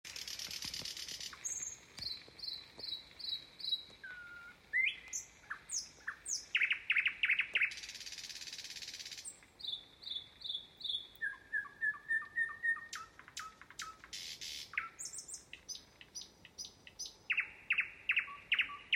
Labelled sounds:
Thrush Nightingale (Luscinia luscinia)
- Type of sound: song
- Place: Vindhemsbron (near Uppsala), Uppsala, Uppsala län, Sweden
- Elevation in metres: 0
- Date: 2021-06-06 23:27
- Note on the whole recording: About two meters off the ground. In lower bush-rich vegetation with some deciduous trees next to a river